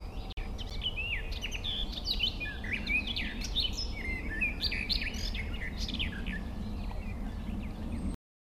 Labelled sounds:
Garden Warbler (Sylvia borin)
- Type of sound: song
- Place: Dahme-Spreewald (near Heidesee), Brandenburg, Germany
- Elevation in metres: 30
- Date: 2014-05-04 07:20